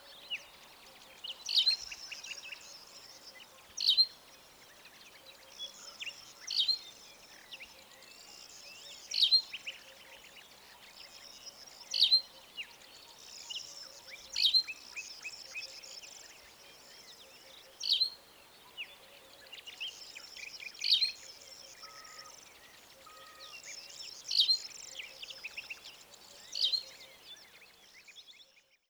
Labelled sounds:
Tawny Pipit (Anthus campestris)
- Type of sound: song